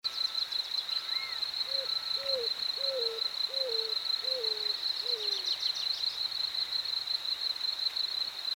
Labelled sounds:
Greater Roadrunner (Geococcyx californianus)
- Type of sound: song
- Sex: male
- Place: Amargosa Valley, Nye County, Nevada, United States
- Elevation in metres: 650
- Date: 2019-05-13 06:30
- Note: About 40ft away in mix of quail bush, ash and mesquite